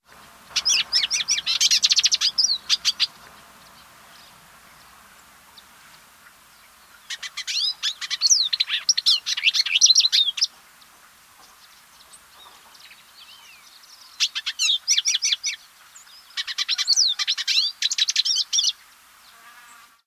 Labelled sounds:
Hooded Siskin (Spinus magellanicus)
- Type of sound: song
- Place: Cruz Conga area, Cajamarca, Peru
- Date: 2008-01-09 10:30
- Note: ID certainty 100%. (Archiv. tape 528 side A track 52 seq. A)